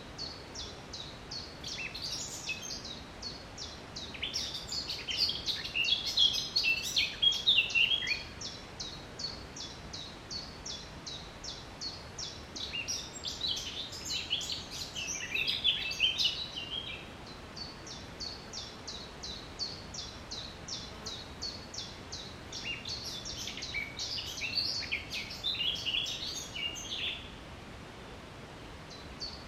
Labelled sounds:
Eurasian Blackcap (Sylvia atricapilla)
- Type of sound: song